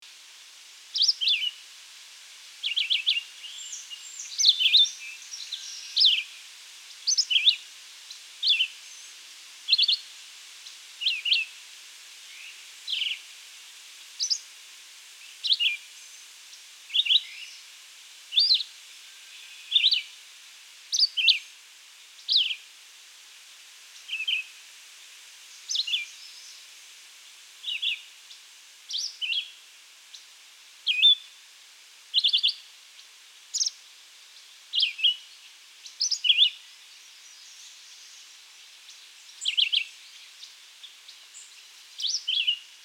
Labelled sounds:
Red-eyed Vireo (Vireo olivaceus)
- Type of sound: song
- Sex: male
- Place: Richardson Nature Center, Hennepin, Minnesota, United States
- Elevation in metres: 260
- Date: 2013-06-02 06:23
- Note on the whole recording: Singing while perched 15m up in canopy of tree bordering a pond in deciduous woodland. Quite windy and somewhat overcast. Filtered low frequencies (<2kHz) for wind, airplane noise